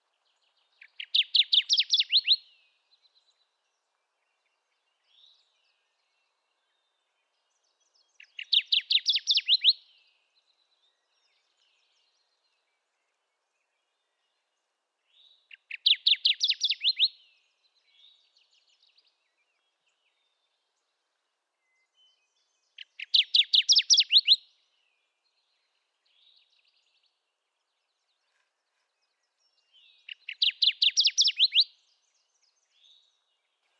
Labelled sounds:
Kirtland's Warbler (Setophaga kirtlandii)
- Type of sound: song